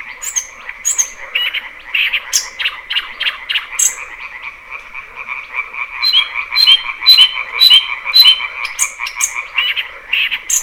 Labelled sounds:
Thrush Nightingale (Luscinia luscinia)